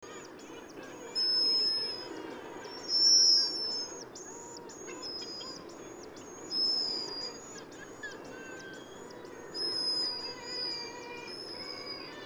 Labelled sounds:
Black Guillemot (Cepphus grylle)
- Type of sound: call, song
- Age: juvenile
- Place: Svalbard, Norway
- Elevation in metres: 20
- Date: 2007-07-08